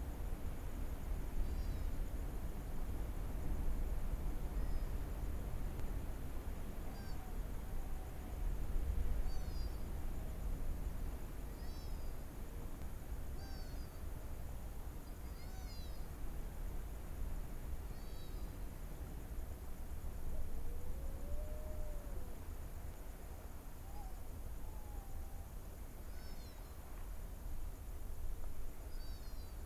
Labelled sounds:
Wedge-tailed Shearwater (Ardenna pacifica)